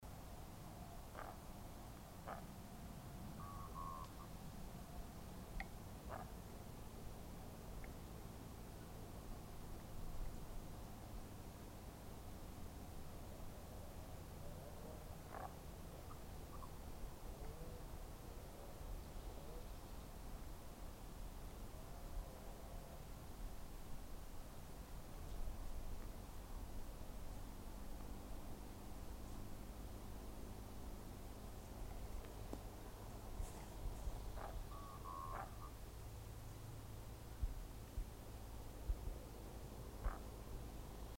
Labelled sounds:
Common Merganser (Mergus merganser)
- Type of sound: call, song
- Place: Ammersee-Ammer River mouth trails, Oberbayern, Bayern, Germany
- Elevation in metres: 550
- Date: 2017-01-27 14:00
- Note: Seen the bird calling, only heard the song. Editing: None. Equipment: Olympus WS-822 digital recorder with Audio-technica ATR 6550 shotgun